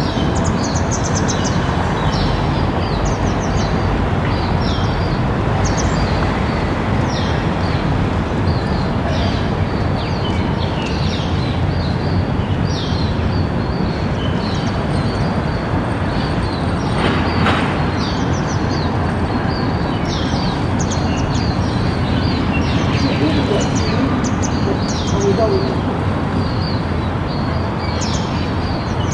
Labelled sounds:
Grey Wagtail (Motacilla cinerea)
- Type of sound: call